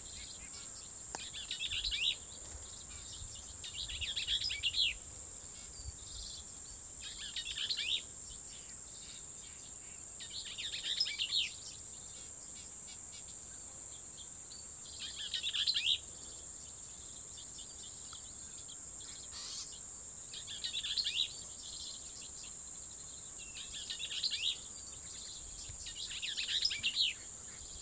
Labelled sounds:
Bell's Vireo (Vireo bellii)